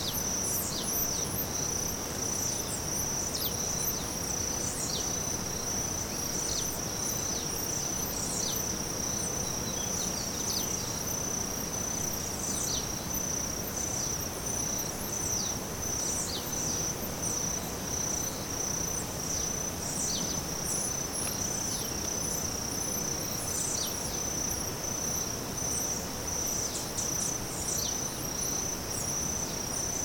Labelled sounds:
Blue-black Grassquit (Volatinia jacarina)
- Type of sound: call
- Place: Brasília, Brasília, Distrito Federal, Brazil
- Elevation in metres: 1000
- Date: 2019-01-17 08:00